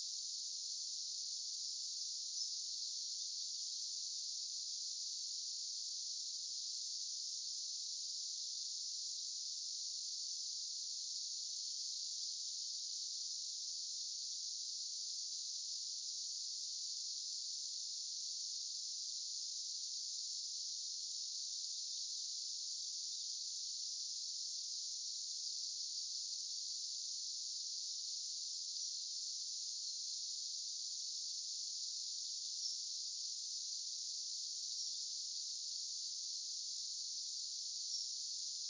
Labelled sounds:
Common Kingfisher (Alcedo atthis)
- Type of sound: call